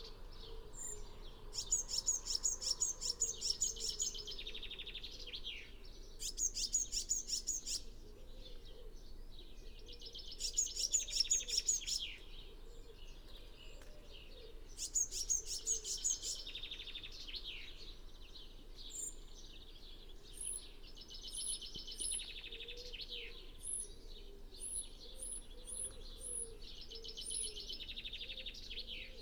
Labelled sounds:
Eurasian Blue Tit (Cyanistes caeruleus)
- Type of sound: call
- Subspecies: obscurus
- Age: adult
- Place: Ryedale District (near Helperthorpe), North Yorkshire, England, United Kingdom
- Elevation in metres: 80
- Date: 2022-04-11 06:57